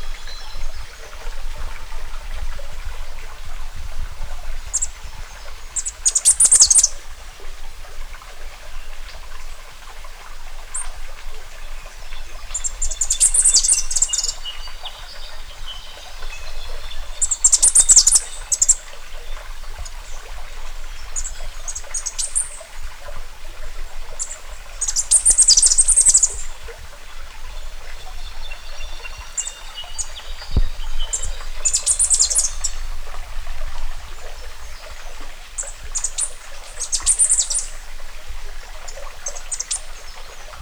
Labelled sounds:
Common Bush Tanager (Chlorospingus flavopectus)
- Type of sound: call